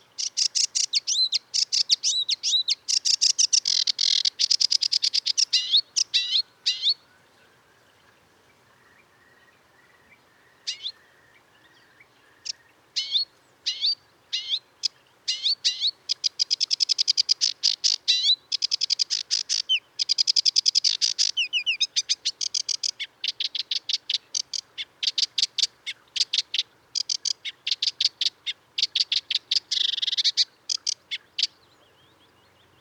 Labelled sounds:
Sedge Warbler (Acrocephalus schoenobaenus)
- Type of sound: song